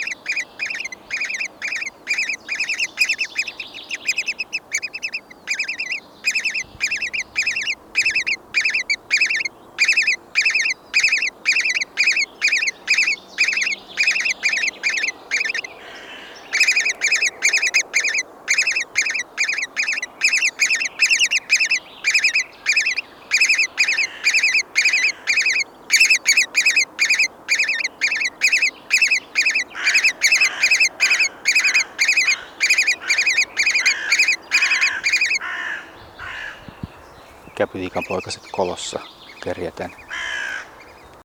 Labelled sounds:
Great Spotted Woodpecker (Dendrocopos major)
- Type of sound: nestlings begging food